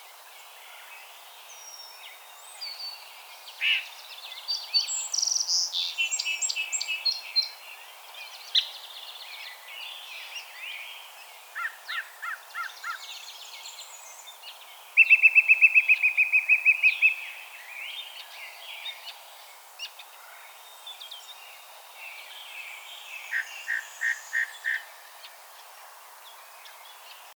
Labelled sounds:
Yellow-breasted Chat (Icteria virens)
- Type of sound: song